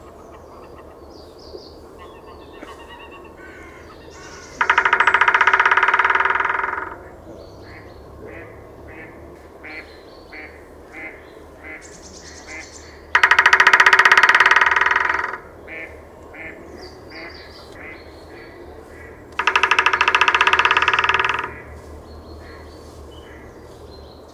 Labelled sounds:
White-backed Woodpecker (Dendrocopos leucotos)
- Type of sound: drumming
- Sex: female
- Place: Hälsingland, Sweden
- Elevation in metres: 50
- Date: 2021-05-01 12:00